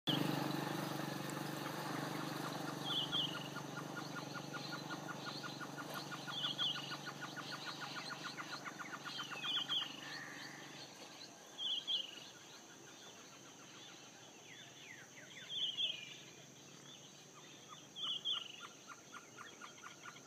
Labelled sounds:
Great Antshrike (Taraba major)
- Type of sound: song
- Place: Rurrenabaque, Jose Ballivian, Beni, Bolivia
- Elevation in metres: 200
- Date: 2015-12-10 17:30